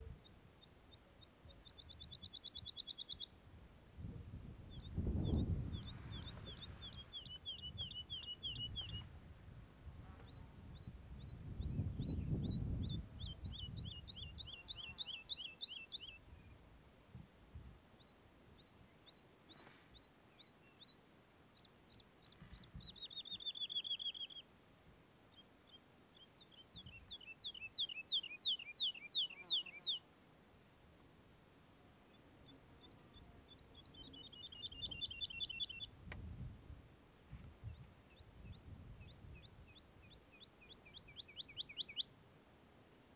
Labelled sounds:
Woodlark (Lullula arborea)
- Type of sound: song
- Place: Iraklio, Crete, Crete Region, Greece
- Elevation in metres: 750
- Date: 2017-03-25 12:45